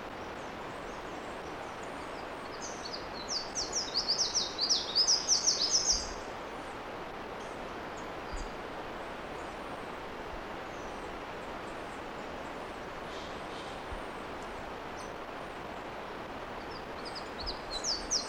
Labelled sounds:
Golden-fronted Whitestart (Myioborus ornatus)